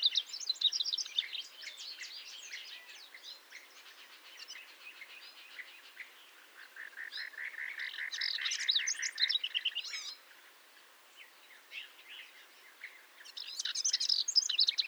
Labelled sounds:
House Wren (Troglodytes aedon)